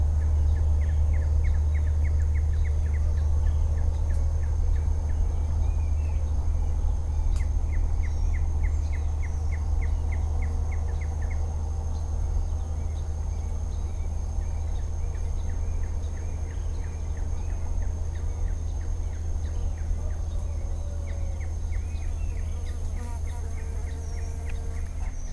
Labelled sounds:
Southern White-fringed Antwren (Formicivora grisea)
- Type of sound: song
- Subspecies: grisea
- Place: Campos de Bragança, Para, Brazil
- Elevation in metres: 10
- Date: 2013-10-07 06:00
- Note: in secondary forest